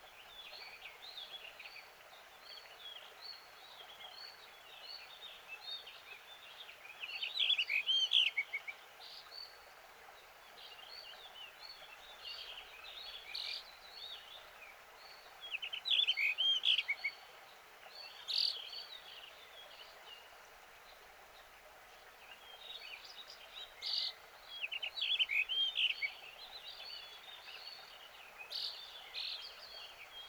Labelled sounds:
Blue Rock Thrush (Monticola solitarius)